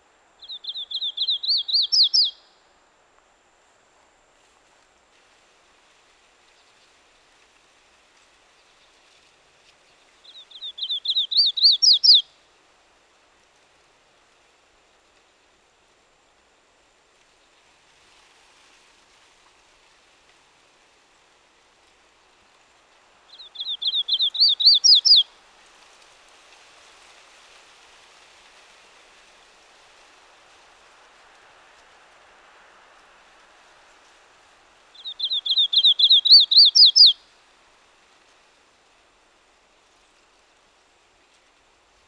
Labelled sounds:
Bahama Warbler (Setophaga flavescens)
- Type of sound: song